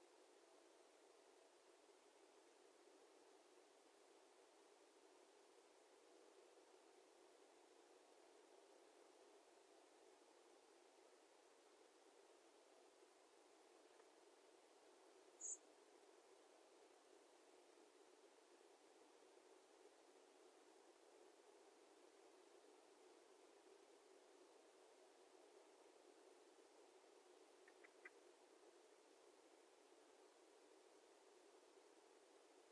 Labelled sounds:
Common Blackbird (Turdus merula)
- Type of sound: call